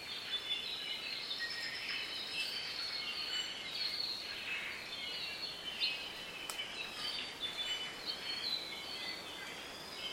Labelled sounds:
Hawaii Creeper (Loxops mana)